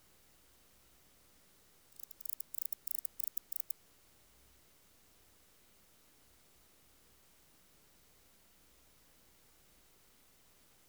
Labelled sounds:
Balkan Saw Bush-cricket (Barbitistes yersini)
- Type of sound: calling song